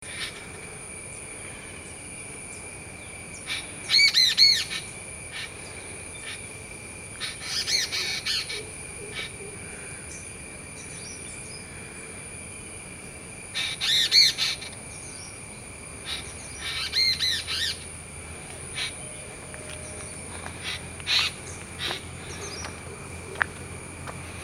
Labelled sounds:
Jungle Babbler (Argya striata)
- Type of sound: song
- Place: Manipal, Udupi, Karnataka, India
- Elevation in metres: 100
- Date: 2018-07-04 08:00